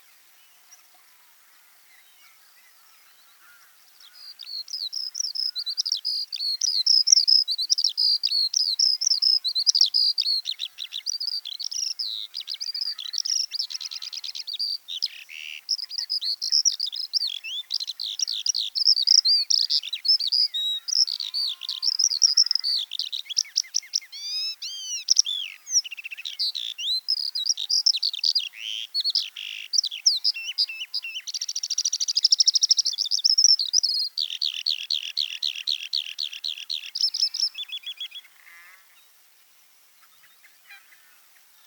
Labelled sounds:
Eurasian Skylark (Alauda arvensis)
- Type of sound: song
- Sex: male
- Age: adult
- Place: Tacumshin Lake (East End), County Wexford, Ireland
- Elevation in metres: 0
- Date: 2024-04-21 20:00